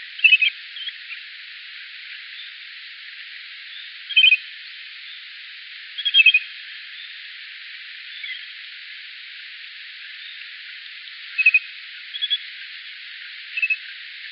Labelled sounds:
Little Grebe (Tachybaptus ruficollis)
- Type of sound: call